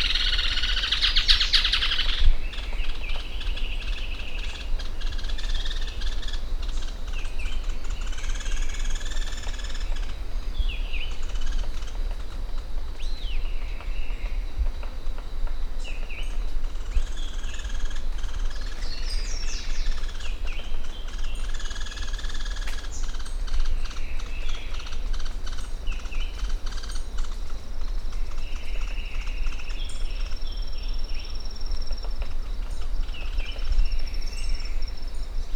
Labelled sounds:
Striated Softtail (Thripophaga macroura)
- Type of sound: song